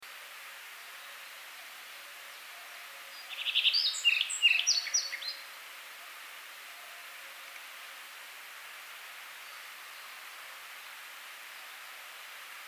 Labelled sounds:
Common Redstart (Phoenicurus phoenicurus)
- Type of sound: song
- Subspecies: phoenicurus
- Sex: male
- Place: Terelj, Erdene, Töv, Mongolia
- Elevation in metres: 1500
- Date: 2017-06-09 06:06